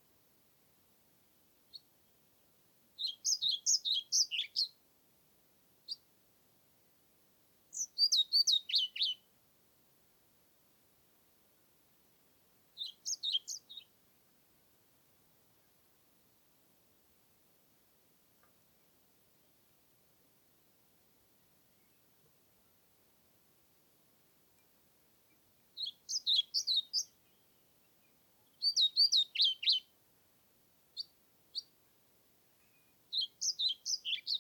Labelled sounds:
European Pied Flycatcher (Ficedula hypoleuca)
- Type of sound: song